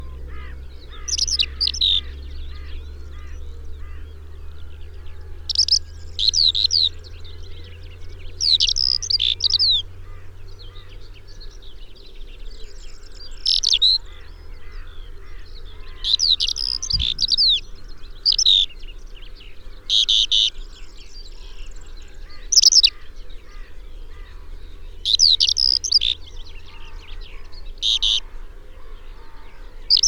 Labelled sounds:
Eurasian Skylark (Alauda arvensis)
- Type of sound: song
- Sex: male
- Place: Ryedale District (near Helperthorpe), North Yorkshire, England, United Kingdom
- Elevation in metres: 80
- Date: 2009-05-23 05:31
- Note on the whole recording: Skylark song ... not filtered ... parabolic ... bird singing on the ground